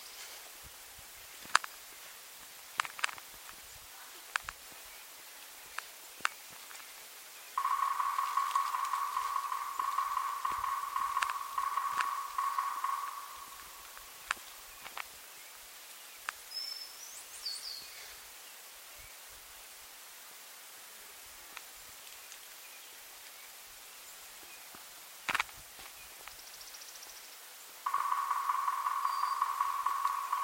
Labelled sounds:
Yellow-bellied Sapsucker (Sphyrapicus varius)
- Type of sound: drumming